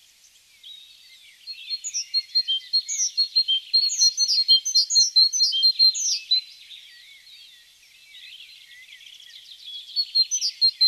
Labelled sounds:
Great Tit (Parus major)